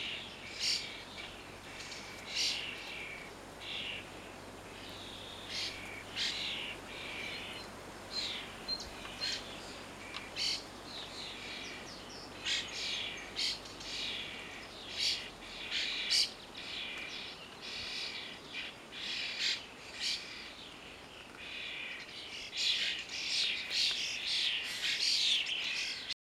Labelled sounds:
Common Starling (Sturnus vulgaris)
- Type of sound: call